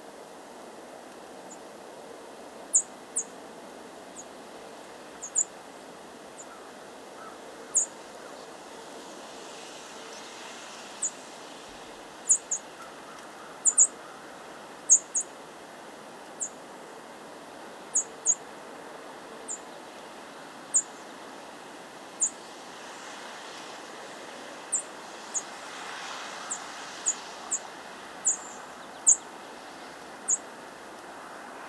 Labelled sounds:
American Tree Sparrow (Spizelloides arborea)
- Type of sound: call